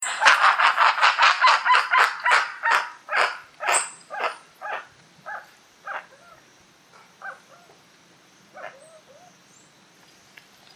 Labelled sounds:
Dusky-legged Guan (Penelope obscura)
- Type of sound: flight call, song
- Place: Antonina, Parana Pousada Vila Flor Sede Orninthos, Brazil
- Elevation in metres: 14
- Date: 2019-04-13 8:42